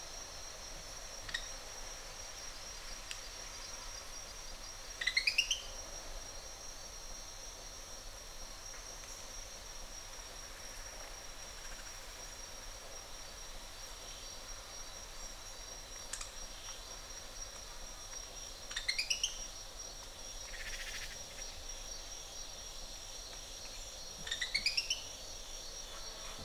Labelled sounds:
Buff-breasted Tody-Tyrant (Hemitriccus mirandae)
- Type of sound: song